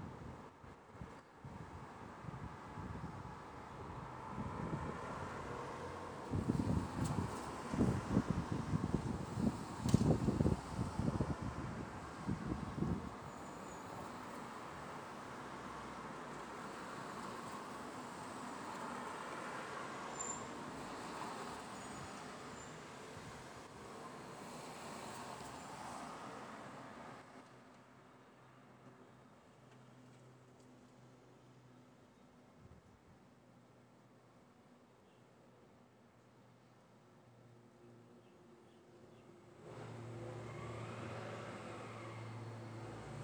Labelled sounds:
Common Myna (Acridotheres tristis)
- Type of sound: song